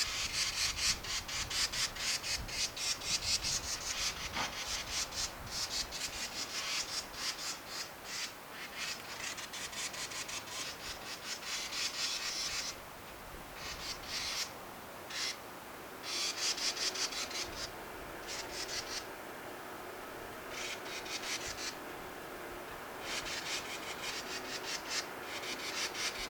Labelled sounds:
Carolina Wren (Thryothorus ludovicianus)
- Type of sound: alarm call